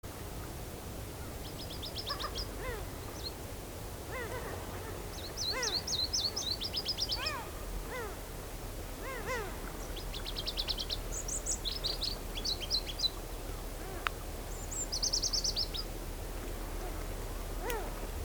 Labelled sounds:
Pallas's Leaf Warbler (Phylloscopus proregulus)
- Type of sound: song
- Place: Khasansky District, Primorsky Krai, Russian Federation
- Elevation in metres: 60
- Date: 2016-04-15 08:30